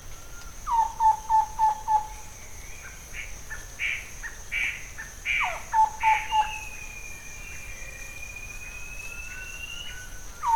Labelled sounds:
Amazonian Antpitta (Hylopezus berlepschi)
- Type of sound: call
- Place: Carajás, Aguas Claras area, Pará, Brazil
- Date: 2005-01-11 10:15
- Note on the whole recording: ID certainty 100%. (Archiv. tape 352 side A track 9 seq. B)